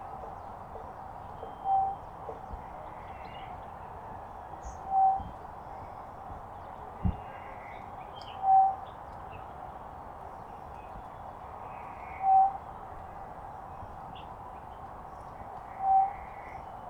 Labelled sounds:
Turati's Boubou (Laniarius turatii)
- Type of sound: song